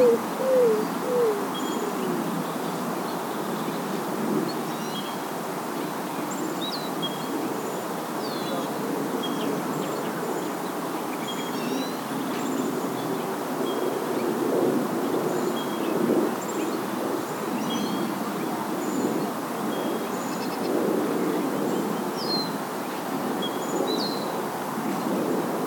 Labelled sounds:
Greater Roadrunner (Geococcyx californianus)
- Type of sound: call